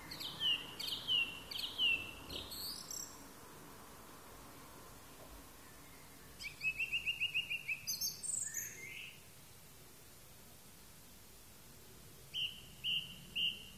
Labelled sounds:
Song Thrush (Turdus philomelos)
- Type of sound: song